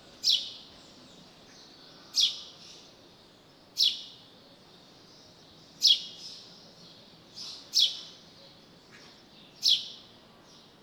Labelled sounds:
House Sparrow (Passer domesticus)
- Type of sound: call